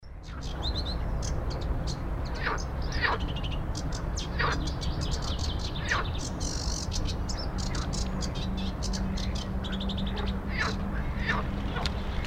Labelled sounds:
Sedge Warbler (Acrocephalus schoenobaenus)
- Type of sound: song
- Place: Plaiaundi, Irun, Gipuzkoa, Euskadi, Spain
- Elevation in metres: 0
- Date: 2016-04-14 10:30